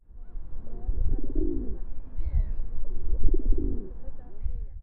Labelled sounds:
Rock Dove (Columba livia)
- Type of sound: song
- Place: Tychy, Tychy, śląskie, Poland
- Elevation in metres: 260
- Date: 2019-03-07 15:30
- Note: Columba livia domestica. City park, low pass filter 1000 Hz, ZOOM H1